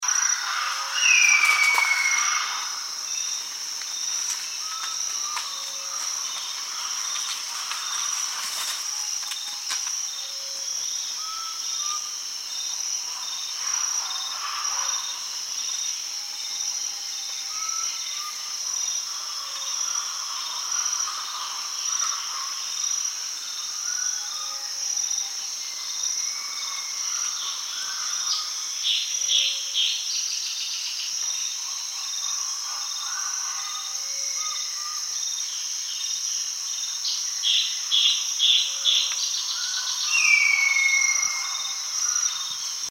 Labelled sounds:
Slate-colored Hawk (Buteogallus schistaceus)
- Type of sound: call
- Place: El Para, east of Archidona, Napo, Ecuador
- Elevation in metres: 750
- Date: 2003-09-30 09:00